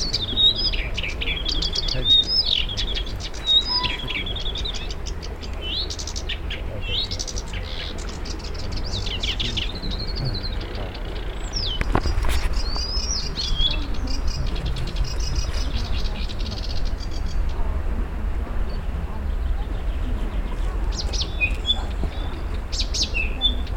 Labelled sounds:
Blyth's Reed Warbler (Acrocephalus dumetorum)
- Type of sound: song